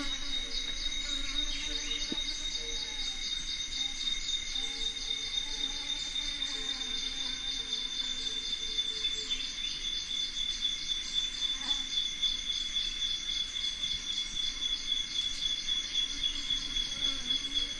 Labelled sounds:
Olive-green Camaroptera (Camaroptera chloronota)
- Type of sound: song